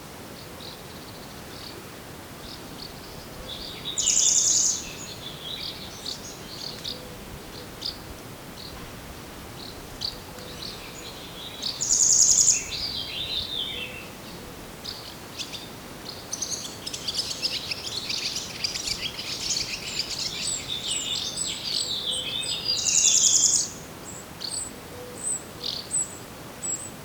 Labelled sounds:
Grey Wagtail (Motacilla cinerea)
- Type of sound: call
- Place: Santo Estêvão, Tavira, Faro, Portugal
- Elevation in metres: 10
- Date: 2019-06-21 09:54